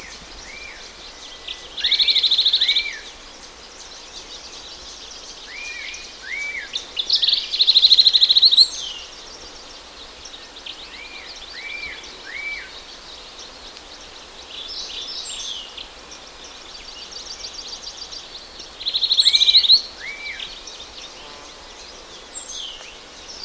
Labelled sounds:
Long-tailed Minivet (Pericrocotus ethologus)
- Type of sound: call, song
- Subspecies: ethologus
- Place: Lama Monastery, nr Wolong, Sichuan, China
- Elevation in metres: 2200
- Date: 2015-06-06 15:00